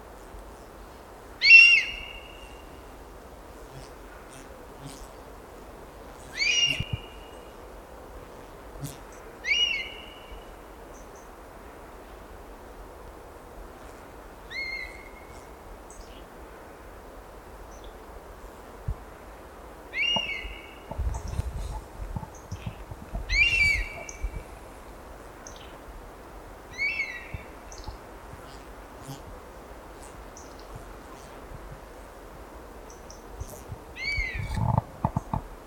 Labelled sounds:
European Honey Buzzard (Pernis apivorus)
- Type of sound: alarm call